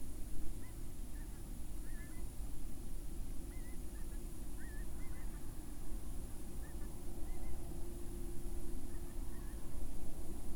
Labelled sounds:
Greater White-fronted Goose (Anser albifrons)
- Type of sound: call, flight call, nocturnal flight call
- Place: Flamborough, East Riding of Yorkshire, England, United Kingdom
- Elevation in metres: 50
- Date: 2020-11-25 19:52